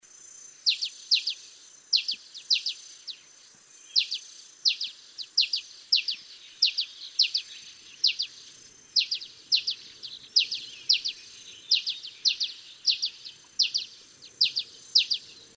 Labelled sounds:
Malachite Sunbird (Nectarinia famosa)